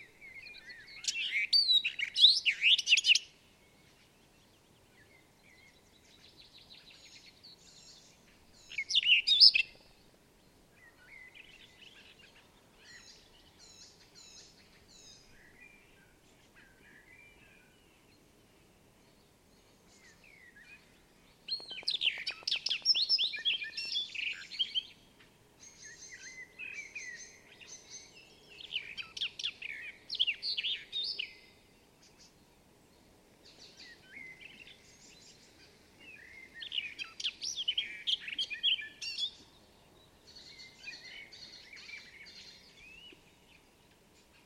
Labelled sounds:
Barred Warbler (Curruca nisoria)
- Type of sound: song